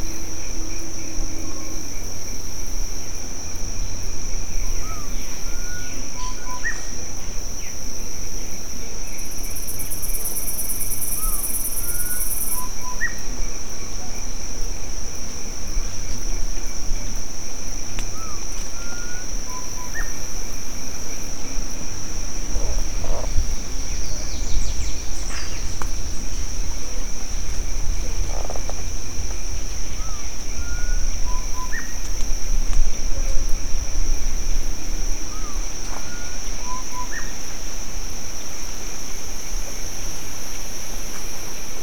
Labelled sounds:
Niceforo's Wren (Thryophilus nicefori)
- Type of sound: song